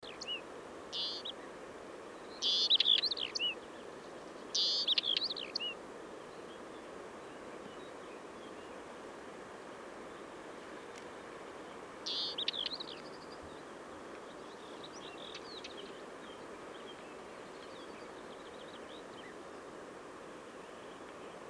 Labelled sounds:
Northern Wheatear (Oenanthe oenanthe)
- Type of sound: call, song
- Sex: male
- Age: adult
- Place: Sentiers de randonnée col de la Colombière (near Le Reposoir), Haute-Savoie, Auvergne-Rhône-Alpes, France
- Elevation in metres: 1600
- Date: 2021-05-28 09:30